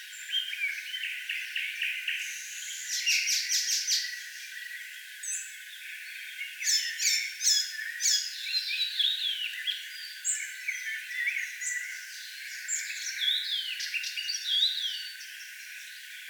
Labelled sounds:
Icterine Warbler (Hippolais icterina)
- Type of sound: song